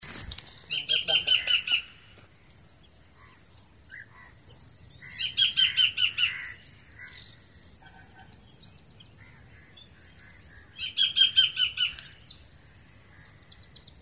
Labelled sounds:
Collared Kingfisher (Todiramphus chloris)
- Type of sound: call
- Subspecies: vidali
- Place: Dhado-Carambolim, North Goa, Goa, India
- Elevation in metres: 0
- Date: 2014-12-07 17:00